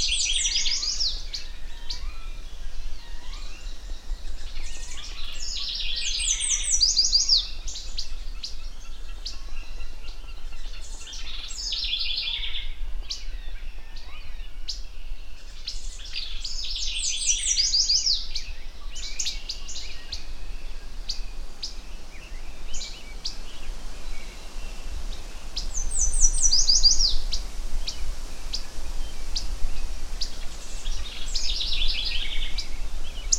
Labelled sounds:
Least Flycatcher (Empidonax minimus)
- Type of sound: call